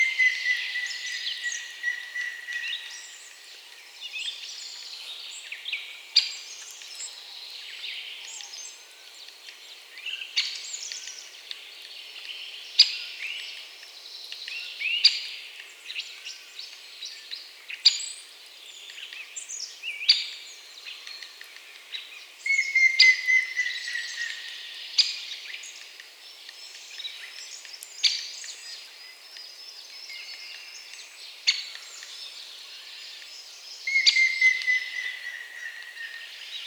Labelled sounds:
Grey-headed Woodpecker (Picus canus)
- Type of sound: song
- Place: Włodawa (near Żłobek), włodawski, lubelskie, Poland
- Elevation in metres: 160
- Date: 2019-03-21 09:00